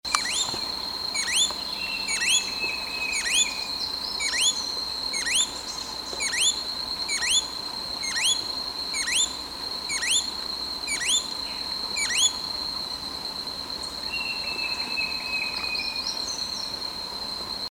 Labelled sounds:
Green-backed Becard (Pachyramphus viridis)
- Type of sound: song
- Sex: male
- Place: Ijaci, Ijaci, Minas Gerais, Brazil
- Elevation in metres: 850
- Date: 2012-04-14 08:00